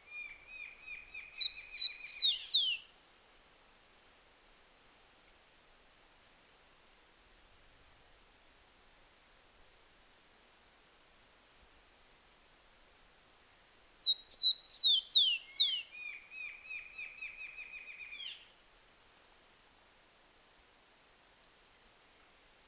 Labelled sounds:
Rufous-collared Sparrow (Zonotrichia capensis)
- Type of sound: song